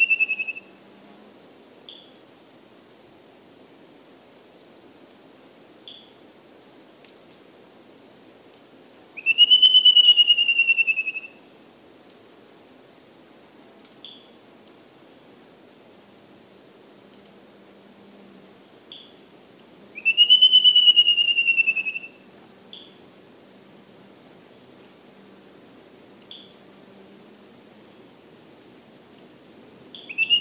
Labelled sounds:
Slaty-crowned Antpitta (Grallaricula nana)